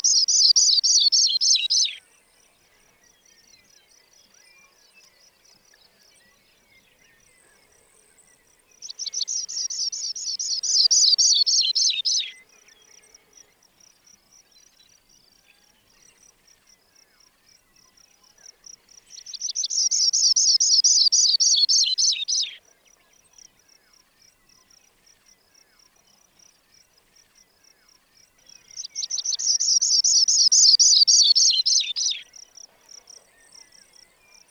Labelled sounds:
Sprague's Pipit (Anthus spragueii)
- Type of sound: song